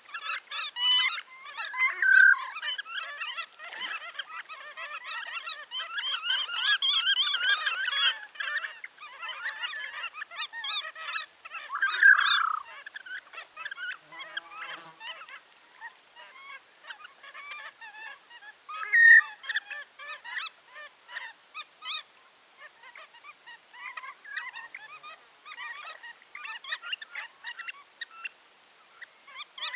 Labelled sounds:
Hooded Grebe (Podiceps gallardoi)